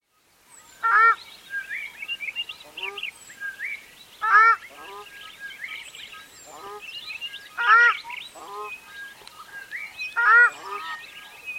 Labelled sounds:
South African Shelduck (Tadorna cana)
- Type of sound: call
- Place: Ndlambe Local Municipality (near Kenton on Sea), Western District, Eastern Cape, South Africa
- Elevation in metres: 0
- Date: 2021-11-03 07:57
- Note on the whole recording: Pair calling to each other from a pan next to a river. Female dominant, slightly lower-pitched voice of male in background